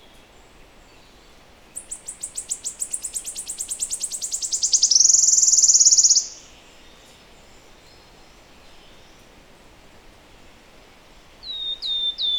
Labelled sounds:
Wood Warbler (Phylloscopus sibilatrix)
- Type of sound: song